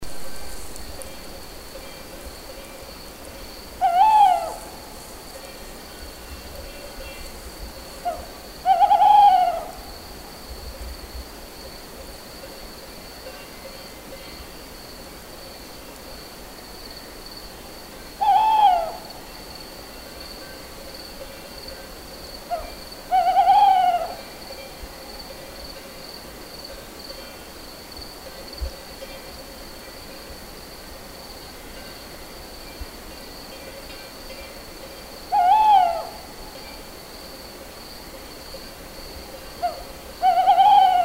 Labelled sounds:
Tawny Owl (Strix aluco)
- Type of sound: song
- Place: Domaine du Rey, Lignairolles, France
- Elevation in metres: 300
- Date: 2011-05-14
- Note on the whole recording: Recorded from woods next to a cow pasture. It sounds great but I'm gonna need more cowbell!